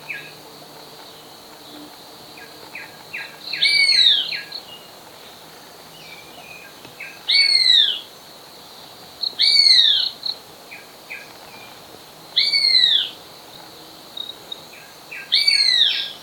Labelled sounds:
Black-and-yellow Broadbill (Eurylaimus ochromalus)
- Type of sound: call